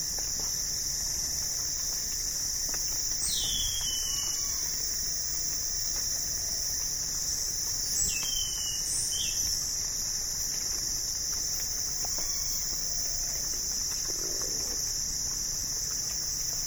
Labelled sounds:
Red-and-black Thrush (Geokichla mendeni)